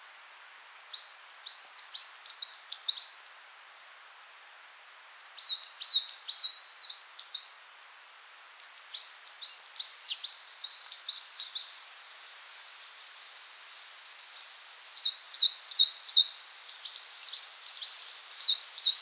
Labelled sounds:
Coal Tit (Periparus ater)
- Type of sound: call, song
- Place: Valleraugue, Gard, Occitanie, France
- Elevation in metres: 1100
- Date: 2017-07-15 17:00